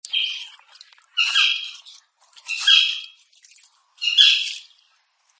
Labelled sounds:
Black Sparrowhawk (Accipiter melanoleucus)
- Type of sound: call
- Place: Harmony Gathering (near Randburg), City of Johannesburg Metropolitan Municipality, Gauteng, South Africa
- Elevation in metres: 1600
- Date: 2019-03-10 09:00
- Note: I had a brief glimpse of the bird and it looked like a Sparrowhawk, but am not sure. Would love some inputs